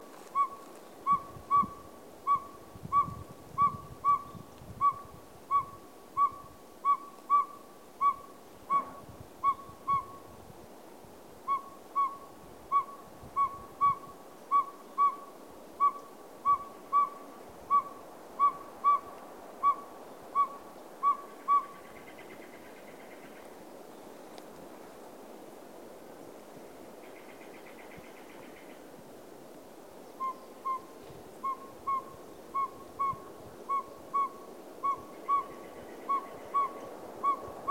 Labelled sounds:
Mountain Pygmy Owl (Glaucidium gnoma)
- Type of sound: song
- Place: Rustler Park/Barfoot Park Junction, Chiricahua Mtns, Arizona, United States
- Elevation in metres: 2600
- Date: 2013-05-03 15:20
- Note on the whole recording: Bird singing from a very high perch, came in to whistled imitation, following mobbing by a mixed-species flock